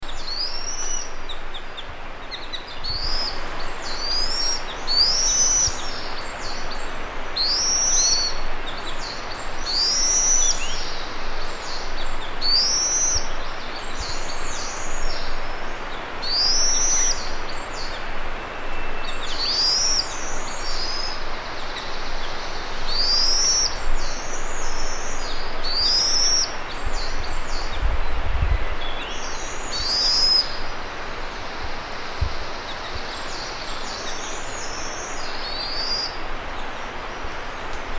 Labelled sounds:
White-throated Laughingthrush (Pterorhinus albogularis)
- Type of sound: call
- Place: Foping Nature Reserve, Qinling Mountains, Shaanxi, China
- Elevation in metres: 1650
- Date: 2012-05-23 11:00